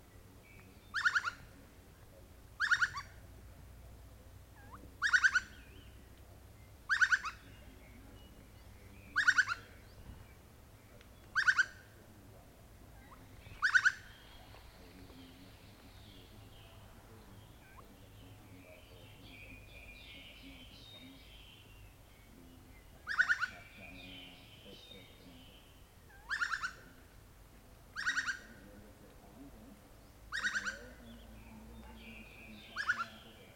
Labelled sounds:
Great Slaty Woodpecker (Mulleripicus pulverulentus)
- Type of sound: call